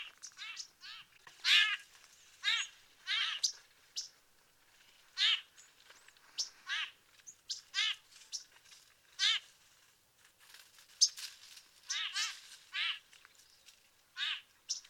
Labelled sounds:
Black-vented Oriole (Icterus wagleri)
- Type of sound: call
- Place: Monte Albán, Santa Cruz Xoxocotlán, Oaxaca, Mexico
- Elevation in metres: 1900
- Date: 2023-02-23 06:54